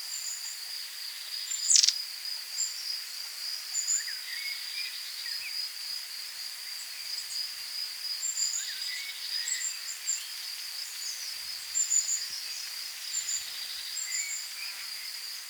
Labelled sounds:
Long-tailed Tit (Aegithalos caudatus)
- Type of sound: call
- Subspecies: major
- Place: Tsodoreti, Mtskheta-Mtianeti, Georgia
- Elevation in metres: 950
- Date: 2019-06-05 16:00